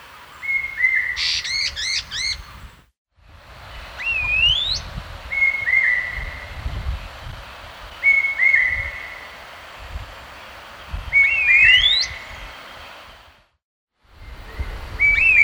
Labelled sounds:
Blue-winged Laughingthrush (Trochalopteron squamatum)
- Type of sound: call, song
- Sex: male
- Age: adult
- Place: Trongsa, Bhutan
- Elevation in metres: 1400
- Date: 1994-05-06 15:30
- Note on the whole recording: I believe that the calls in the first cuts were natural and that the bird did not sing until after playback